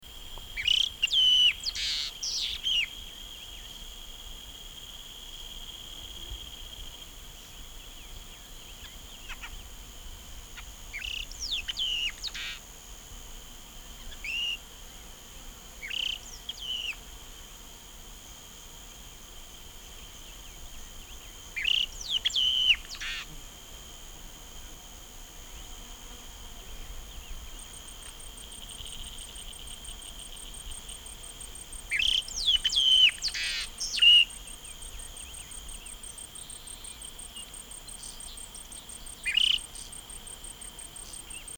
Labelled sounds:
Yellow-rumped Marshbird (Pseudoleistes guirahuro)
- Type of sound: song
- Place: Aguara Nu, Paraguay
- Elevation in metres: 440
- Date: 1997-12-03
- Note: Previously published on AVoCet as AV8139. Certainty: 100%. ID determined by: not specifically indicated; recordist normally sees birds recorded and indicates if any question; matches knowns